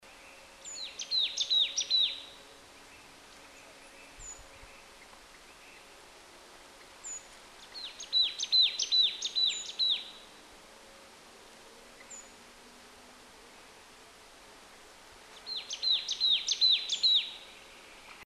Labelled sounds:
Marsh Tit (Poecile palustris)
- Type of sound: song
- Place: Tula region, Upa river, Russian Federation
- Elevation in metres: 200
- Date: 2009-03-15 14:00